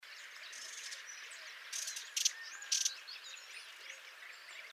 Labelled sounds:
Broad-billed Hummingbird (Cynanthus latirostris)
- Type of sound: flight call
- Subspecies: magicus
- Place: Portal, Arizona, United States
- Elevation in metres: 1400
- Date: 2015-05-06 05:29